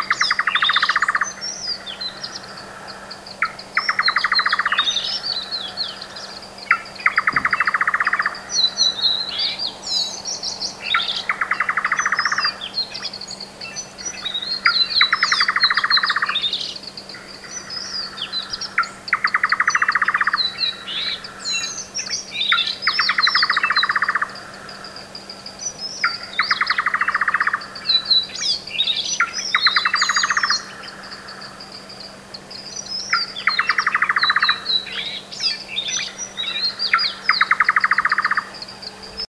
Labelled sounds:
Madagascar Nightjar (Caprimulgus madagascariensis)
- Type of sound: song